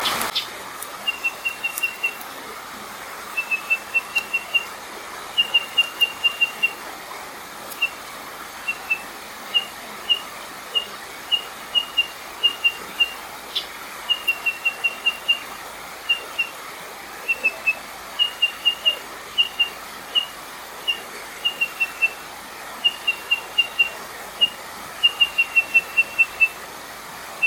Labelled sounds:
Eastern Yellow Robin (Eopsaltria australis)
- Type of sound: call
- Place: Caboolture River, Australia
- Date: 2009-03-24
- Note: 'squeaky wheel' call at midday